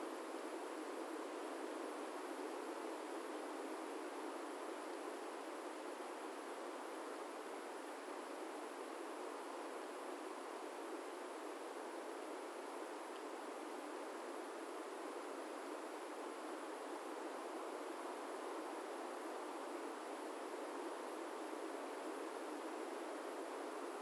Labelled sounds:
Tawny Owl (Strix aluco)
- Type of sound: call